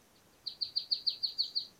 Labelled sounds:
Marsh Tit (Poecile palustris)
- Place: Arrondissement de Verdun (near Beaumont-en-Verdunois), Meuse, Grand Est, France
- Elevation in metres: 260
- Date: 2022-12-04 08:30
- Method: in the hand